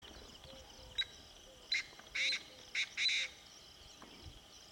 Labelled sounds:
Painted Francolin (Francolinus pictus)
- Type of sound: call, song
- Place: Sukhna Dam, Aurangabad, Maharashtra, India
- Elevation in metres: 550
- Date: 2017-09-11 18:15